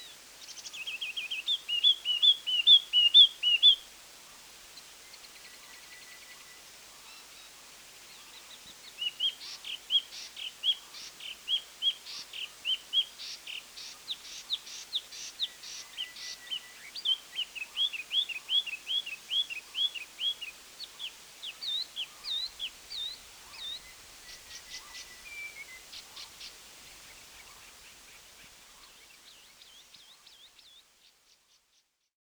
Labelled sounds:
Spot-throated Babbler (Pellorneum albiventre)
- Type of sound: song